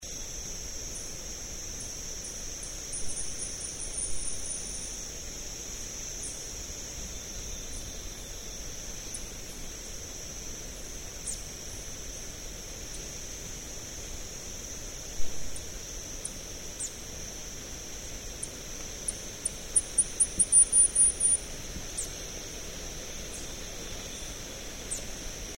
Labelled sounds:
Dotted Tanager (Ixothraupis varia)
- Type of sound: call, song
- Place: km 18 Balbina rd, Comunidad Uniao, Brazil
- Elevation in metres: 70
- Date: 2006-06-11 10:15